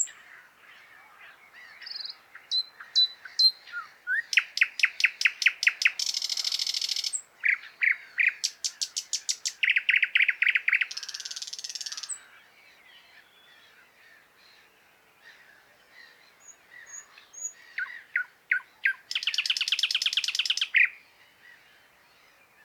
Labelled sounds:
Thrush Nightingale (Luscinia luscinia)
- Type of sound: song